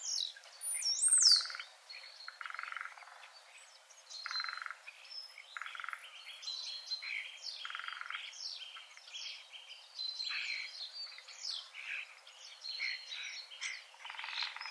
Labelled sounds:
Lesser Spotted Woodpecker (Dryobates minor)
- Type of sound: drumming